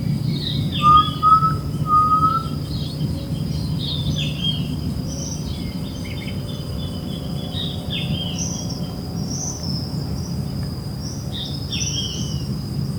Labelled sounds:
Undulated Tinamou (Crypturellus undulatus)
- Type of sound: song